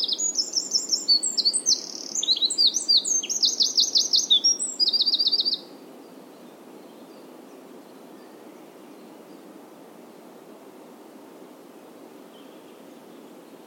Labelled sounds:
Eurasian Wren (Troglodytes troglodytes)
- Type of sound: song